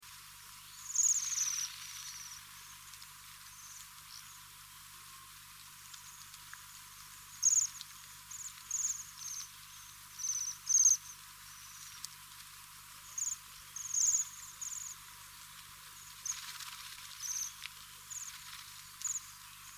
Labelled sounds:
Bohemian Waxwing (Bombycilla garrulus)
- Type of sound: Call
- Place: Abrahamstorp, Hjo, Västergötland, Sweden
- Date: 1976-05-07